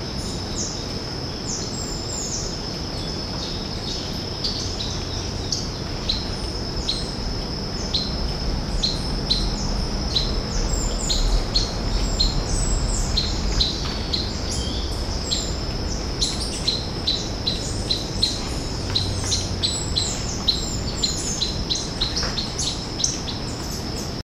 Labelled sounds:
Buff-rumped Warbler (Myiothlypis fulvicauda)
- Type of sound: begging call